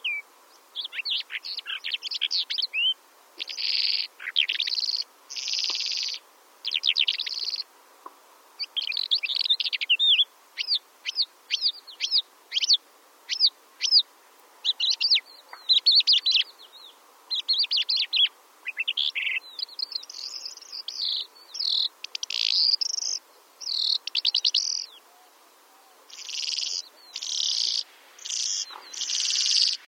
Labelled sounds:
Calandra Lark (Melanocorypha calandra)
- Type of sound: song